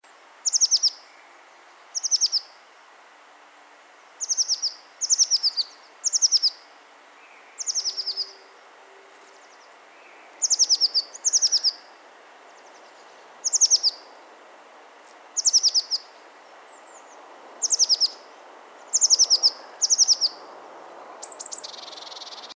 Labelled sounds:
Eurasian Blue Tit (Cyanistes caeruleus)
- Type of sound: song
- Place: Bürgerbusch, forest north of Highway, Germany
- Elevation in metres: 100
- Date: 2021-01-14 14:21